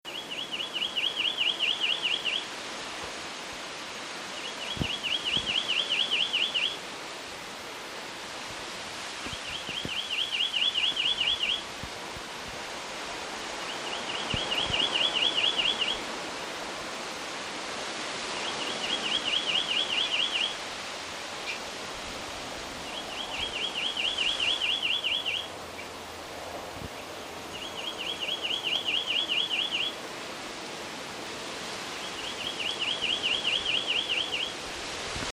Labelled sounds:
Lemon-chested Greenlet (Hylophilus thoracicus)
- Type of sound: song
- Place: Aracruz, Espirito Santo, Brazil
- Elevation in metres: 60
- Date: 2013-02-01 14:00